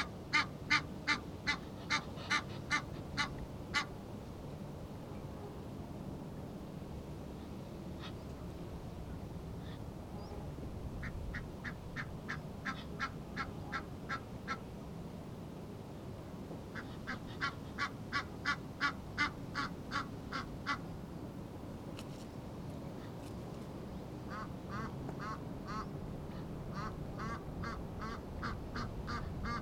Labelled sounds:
Egyptian Goose (Alopochen aegyptiaca)
- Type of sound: song